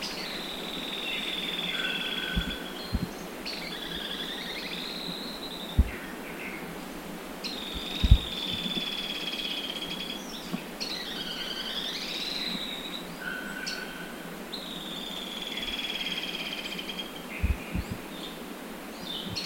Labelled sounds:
Rufous-breasted Leaftosser (Sclerurus scansor)
- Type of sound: song